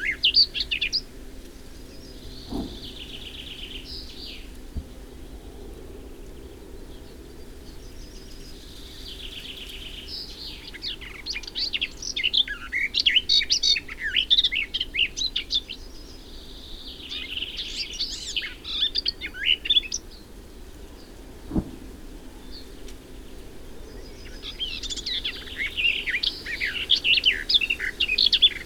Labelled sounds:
Garden Warbler (Sylvia borin)
- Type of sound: song